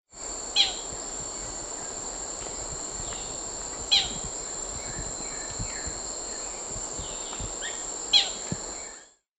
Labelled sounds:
Kinglet Manakin (Machaeropterus regulus)
- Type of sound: Song
- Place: Taperoá, Bahia., Brazil
- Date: 2006-02-06 7:30